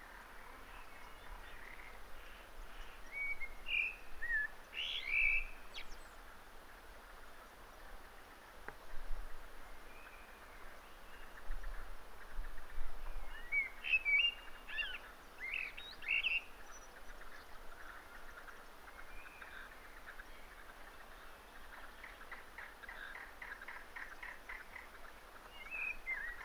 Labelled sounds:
Common Blackbird (Turdus merula)
- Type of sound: song